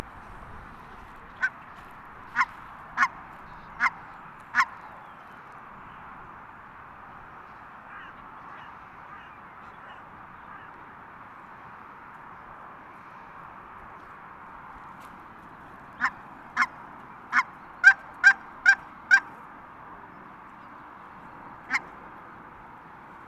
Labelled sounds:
Cackling Goose (Branta hutchinsii)
- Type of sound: call
- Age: adult
- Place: Ost Park (near Frankfurt am Main), Darmstadt, Hessen, Germany
- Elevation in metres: 100
- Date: 2019-12-27 08:30
- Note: Hybrid Branta hutchinsii x leucopsis, local bird, not a mystery